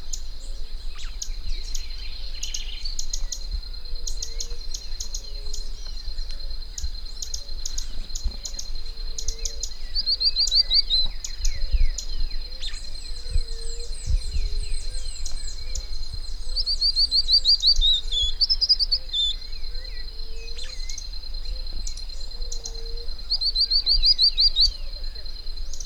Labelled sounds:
Tropical Gnatcatcher (Polioptila plumbea)
- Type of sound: song